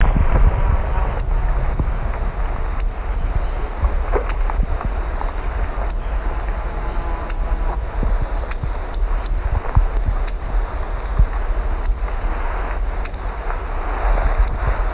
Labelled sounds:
Scarlet-bellied Mountain Tanager (Anisognathus igniventris)
- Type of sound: call
- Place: Yanacocha Reserve, Pichincha, Ecuador
- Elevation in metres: 3500
- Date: 1996-11-10